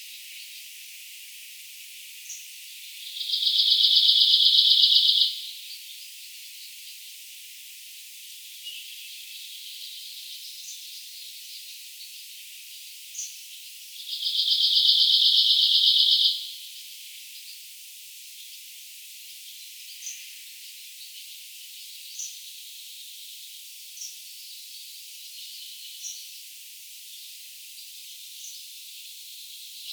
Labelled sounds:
Arctic Warbler (Phylloscopus borealis)
- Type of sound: song